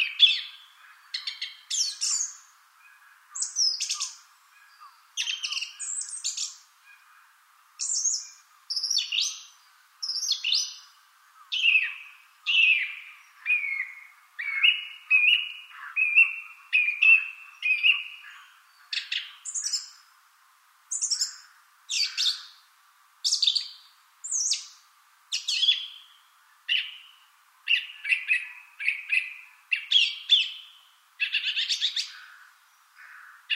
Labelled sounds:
Song Thrush (Turdus philomelos)
- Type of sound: song